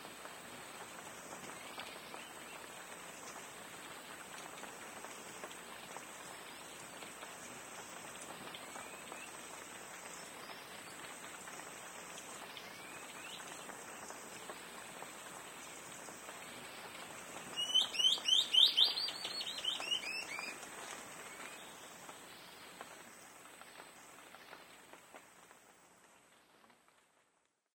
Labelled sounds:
Bicolored Antbird (Gymnopithys bicolor)
- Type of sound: song